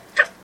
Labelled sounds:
Hooded Crow (Corvus cornix)
- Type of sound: call
- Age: juvenile
- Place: Berlin-Kreuzberg, Germany
- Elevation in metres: 40
- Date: 2022-08-22 08:20
- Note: Juvenile Hooded crow (Corvus cornix) grunts while foraging. Urban enviroment with maple, poplar, basswood and plane trees, and also some bushes and lawns. Feeding place covered with gravel. 21°C, light wind ne, hazy sky. WS853. Gain: 17 dB; NR: -9 dB; LPF: No; HPF: No. Bird ID verified by automatic wildlife camera